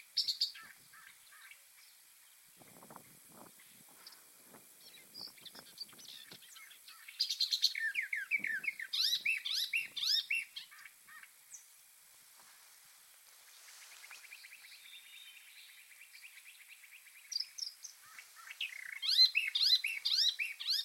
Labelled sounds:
Eastern Orphean Warbler (Curruca crassirostris)
- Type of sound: song